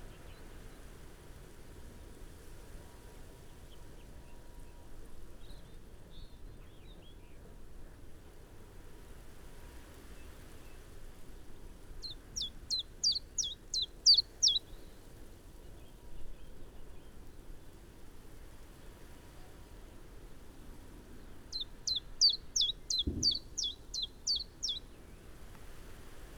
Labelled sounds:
Common Chiffchaff (Phylloscopus collybita)
- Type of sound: song